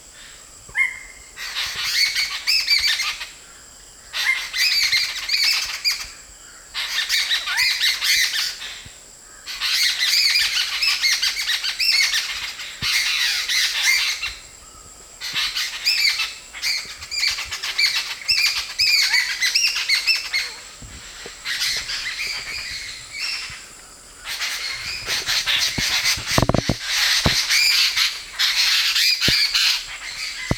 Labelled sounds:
Jungle Babbler (Argya striata)
- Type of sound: call